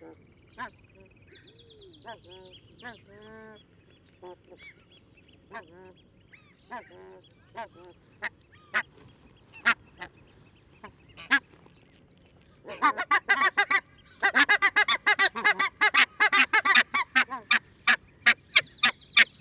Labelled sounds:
Barnacle Goose (Branta leucopsis)